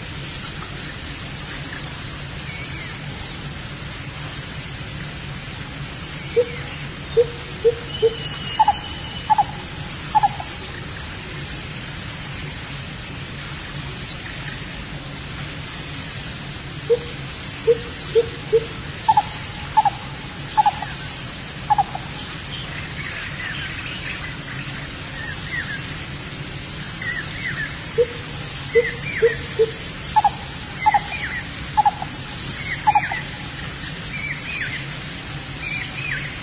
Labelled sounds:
Lesser Coucal (Centropus bengalensis)
- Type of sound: call